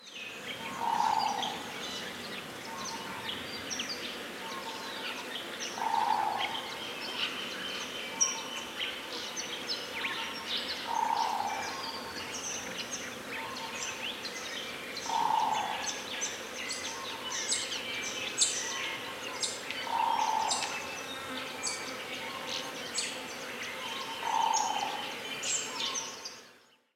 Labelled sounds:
Peaceful Dove (Geopelia placida)
- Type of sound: call
- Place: Genowlan Rd, Glen Alice, New South Wales, Australia
- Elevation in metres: 320
- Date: 2013-11-21 10:30
- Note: Single note 'rolling' call, uttered repeatedly